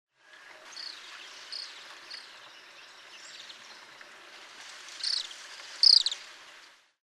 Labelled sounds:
African Palm Swift (Cypsiurus parvus)
- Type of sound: call
- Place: Bushberg Guestfarm, Namibia
- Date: 2016-11-13 7:00